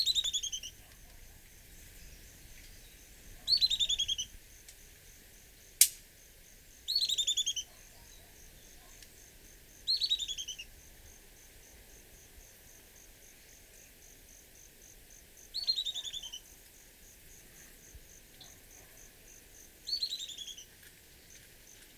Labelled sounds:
Scaled Antbird (Drymophila squamata)
- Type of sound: song